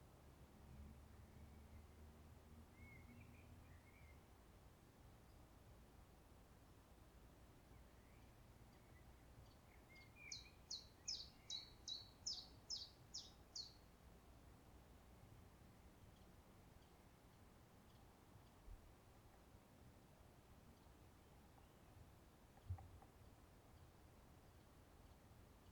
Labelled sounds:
Common Chiffchaff (Phylloscopus collybita)